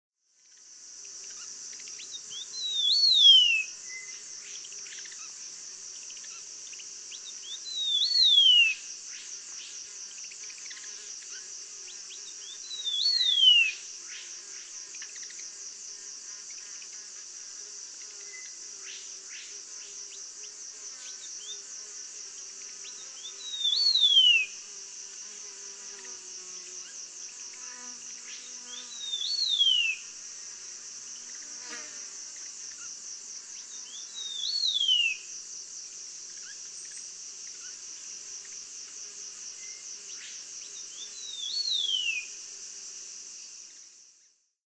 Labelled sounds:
Sunda Bush Warbler (Horornis vulcanius)
- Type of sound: song
- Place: Area around Rafflesia Centre, Crocker Range, Sabah, Borneo, Malaysia
- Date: 2017-02-02 13:00